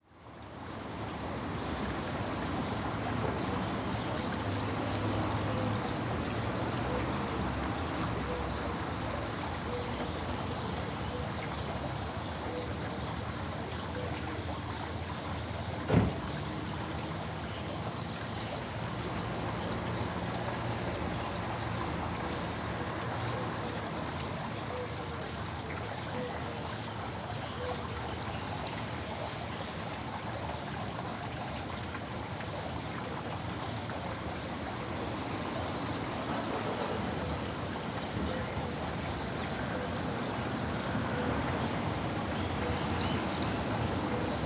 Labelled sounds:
Common Swift (Apus apus)
- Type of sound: flight call
- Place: Tamm, Baden-Württemberg, Germany
- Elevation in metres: 260
- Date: 2017-06-21 08:57
- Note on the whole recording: About 20 Swifts in low flight. High-pass filter 75 Hz 48 dB